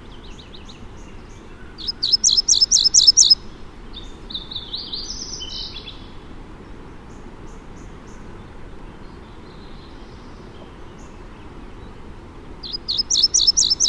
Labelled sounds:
MacGillivray's Warbler (Geothlypis tolmiei)
- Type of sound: song